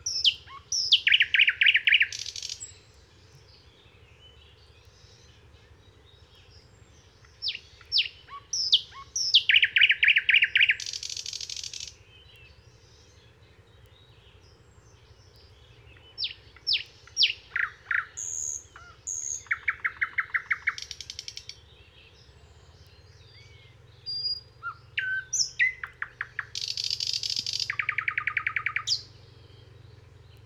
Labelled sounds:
Thrush Nightingale (Luscinia luscinia)
- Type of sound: song